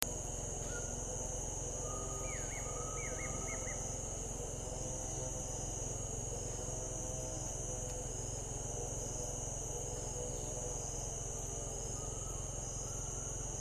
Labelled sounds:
Undulated Tinamou (Crypturellus undulatus)
- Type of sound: song
- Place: Explorer's Inn, Tambopata, Peru
- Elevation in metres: 350